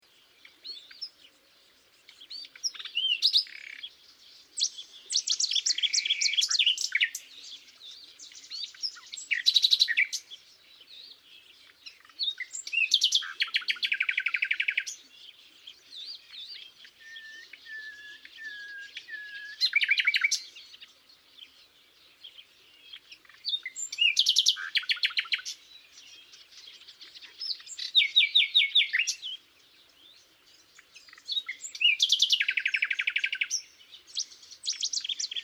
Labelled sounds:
Common Nightingale (Luscinia megarhynchos)
- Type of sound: song
- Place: Lesbos Prefecture (near Kalloni), North Aegean, Egeo, Greece
- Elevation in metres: 10
- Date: 2014-05-14 08:00